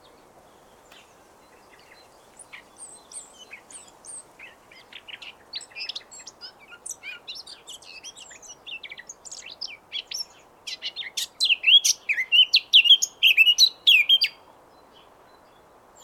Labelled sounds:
Eurasian Blackcap (Sylvia atricapilla)
- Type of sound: song
- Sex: male
- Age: adult
- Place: Arrondissement de Poitiers (near Poitiers), Vienne, Nouvelle-Aquitaine, France
- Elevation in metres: 110
- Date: 2022-04-04 14:00
- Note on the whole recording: Perched in a birch